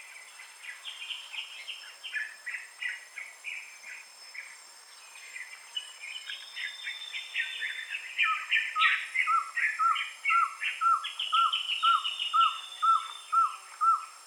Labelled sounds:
Bar-tailed Trogon (Apaloderma vittatum)
- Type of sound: song